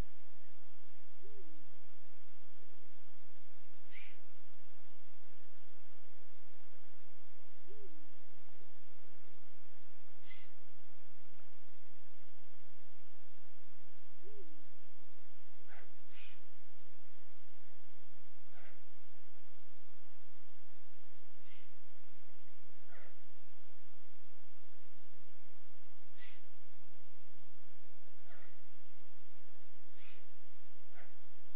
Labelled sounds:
Eurasian Eagle-Owl (Bubo bubo)